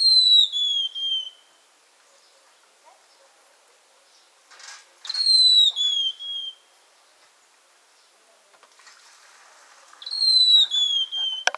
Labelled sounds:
Streaked Laughingthrush (Trochalopteron lineatum)